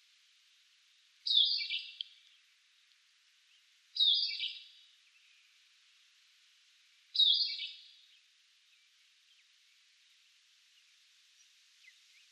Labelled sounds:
Sulphur-bellied Flycatcher (Myiodynastes luteiventris)
- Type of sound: dawn song